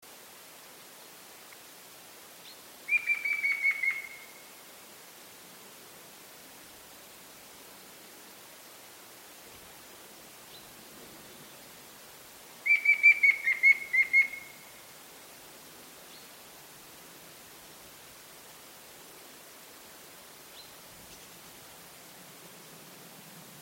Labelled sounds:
Grey-headed Woodpecker (Picus canus)
- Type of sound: call
- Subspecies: canus
- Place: Turkey Belgrad Ormanı, İstanbul, Turkey
- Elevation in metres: 170
- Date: 2008-12-29 12:30